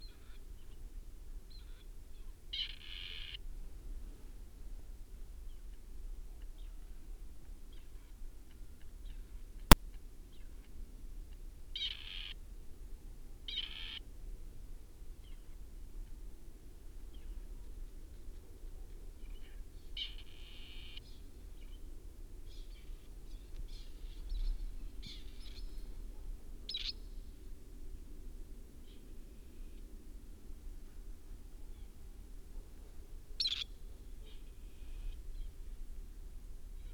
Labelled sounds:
Grey Partridge (Perdix perdix)
- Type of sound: call, flight call
- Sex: male
- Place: Ryedale District (near Helperthorpe), North Yorkshire, England, United Kingdom
- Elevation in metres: 80
- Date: 2012-02-04 06:47
- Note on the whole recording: Grey partridge ... unfiltered ... parabolic reflector ... bit of a system bang early on